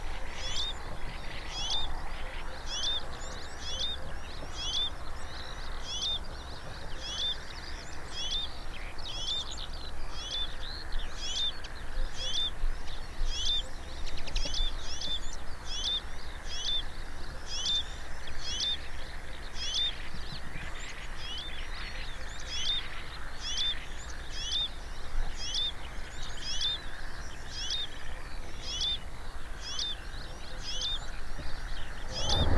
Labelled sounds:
Rock Sparrow (Petronia petronia)
- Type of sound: song
- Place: Lago di Filetto, Italy
- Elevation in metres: 1400
- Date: 2023-05-27 08:30